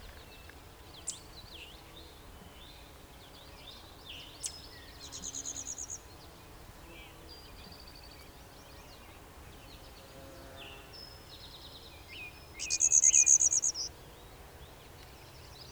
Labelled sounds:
Golden-winged Warbler (Vermivora chrysoptera)
- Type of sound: call and alternate song